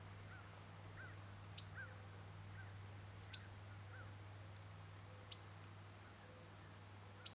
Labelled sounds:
Blue Grosbeak (Passerina caerulea)
- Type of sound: alarm call, call
- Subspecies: caerulea
- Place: Hephzibah, GA, United States
- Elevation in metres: 90
- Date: 2012-09-09 18:39